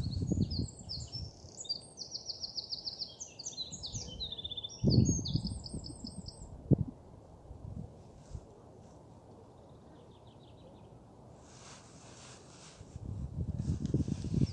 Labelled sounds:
Eurasian Wren (Troglodytes troglodytes)
- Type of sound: song